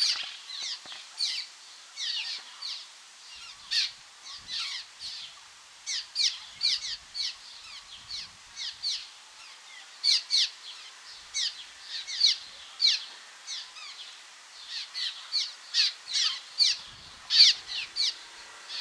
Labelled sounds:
American Cliff Swallow (Petrochelidon pyrrhonota)